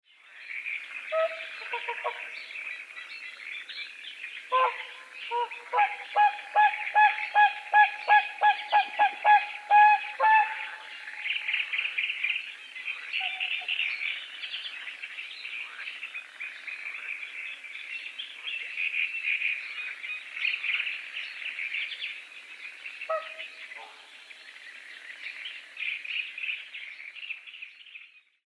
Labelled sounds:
Whooper Swan (Cygnus cygnus)
- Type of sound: call
- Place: Pūre parish, Tukums Municipality, Latvia
- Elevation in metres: 50
- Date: 2016-05-21 03:45
- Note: Recorded fom webcam Bittern (Lielais dumpis), Pūres pagasts, Tukuma novads, Latvia